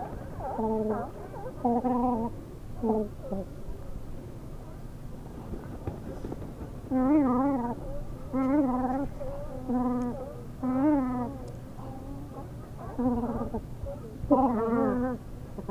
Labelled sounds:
Pelagic Cormorant (Urile pelagicus)
- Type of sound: call